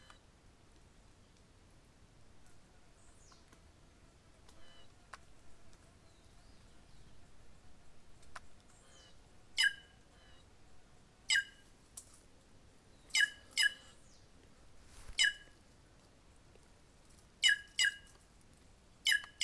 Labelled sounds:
White-naped Jay (Cyanocorax cyanopogon)
- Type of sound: song
- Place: Povoado Porto Alegre, Bahia, Brazil
- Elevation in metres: 318
- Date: 2013-12-11 08:00